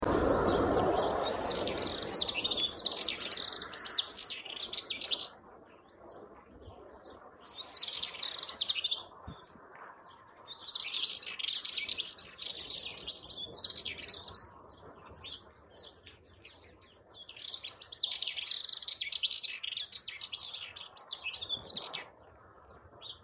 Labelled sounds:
Sardinian Warbler (Curruca melanocephala)
- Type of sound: song
- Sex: male
- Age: adult
- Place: Baix Llobregat (near El Prat de Llobregat), Barcelona, Catalonia, Spain
- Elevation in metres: 0
- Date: 2020-03-07 10:00